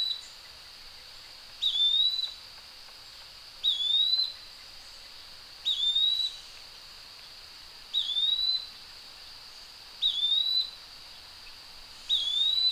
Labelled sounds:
Eastern Wood Pewee (Contopus virens)
- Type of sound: song